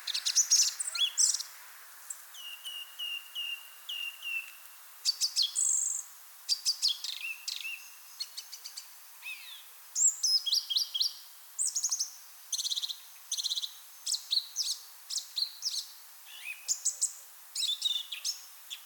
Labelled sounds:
Song Thrush (Turdus philomelos)
- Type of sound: song
- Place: Briteiros (Santo Estêvão), Guimarães, Braga, Portugal
- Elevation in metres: 130
- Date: 2022-01-01 17:37